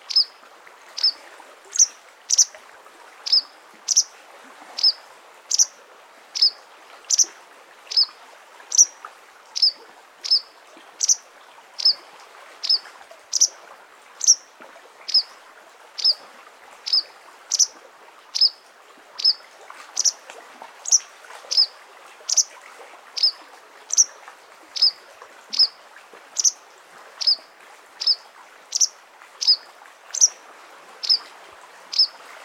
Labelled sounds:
White Wagtail (Motacilla alba)
- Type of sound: alarm call